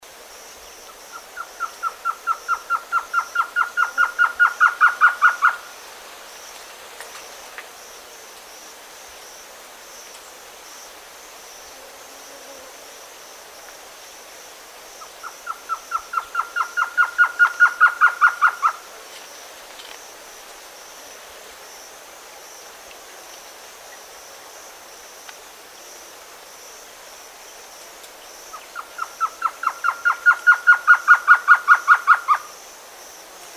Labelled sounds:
Blue-crowned Trogon (Trogon curucui)
- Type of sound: canto, song
- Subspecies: peruvianus
- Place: Zona Rural, Parecis-RO, Rondônia, Brazil
- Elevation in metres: 325
- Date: 2013-12-02 10:10
- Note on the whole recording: habitat:Transição (amaz./cerr.); recorder:Sony; microphone:Sennheiser ME-066; volume setting:automático; weather:Ensolarado